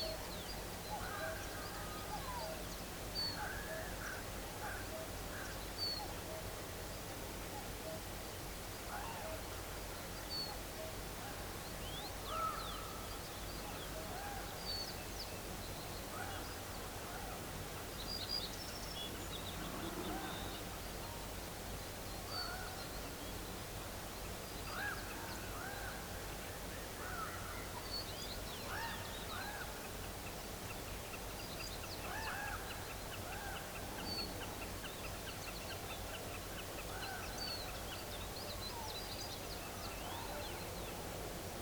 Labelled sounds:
Common Chiffchaff (Phylloscopus collybita)